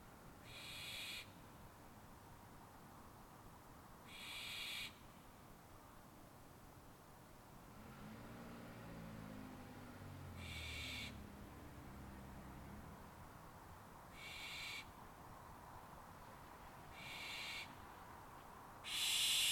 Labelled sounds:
Western Barn Owl (Tyto alba)